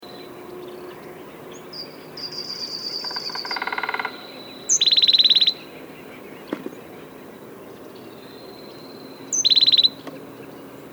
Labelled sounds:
Oak Titmouse (Baeolophus inornatus)
- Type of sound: song
- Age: adult
- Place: Greilach Rd, Amador County, California, United States
- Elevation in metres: 220
- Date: 2021-04-08 08:14
- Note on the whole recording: All from a single Oak Titmouse, 5 different song types revealed, including very junco-like trills